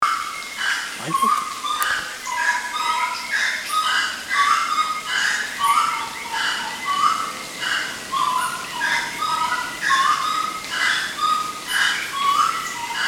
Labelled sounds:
Grey-cowled Wood Rail (Aramides cajaneus)
- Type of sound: canto
- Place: Fazenda Santa Rosa, Sao Benedito-CE, Ceará, Brazil
- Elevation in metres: 910
- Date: 2016-12-21 05:45
- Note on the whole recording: habitat:Mata Úmida; recorder:Sony PCM-M10; microphone:Não; volume setting:6.; weather:Nublado